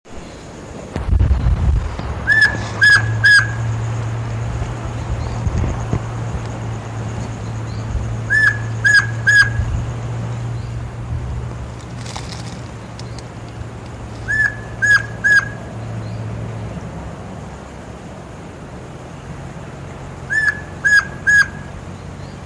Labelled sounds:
Red-and-white Antpitta (Grallaria erythroleuca)
- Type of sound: song
- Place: Manu Road below Pillahuata, Peru
- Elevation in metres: 2400
- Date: 2003-11-15